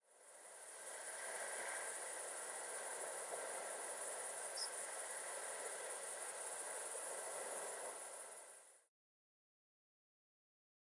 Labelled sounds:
European Pied Flycatcher (Ficedula hypoleuca)
- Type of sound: nocturnal flight call
- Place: Landsort, Nynäshamn Municipality, Stockholms län, Sweden
- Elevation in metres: 10
- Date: 2021-08-22 00:00